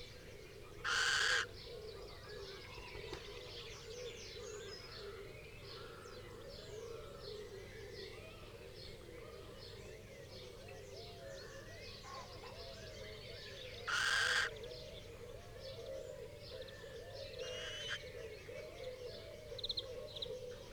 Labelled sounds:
Little Owl (Athene noctua)
- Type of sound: call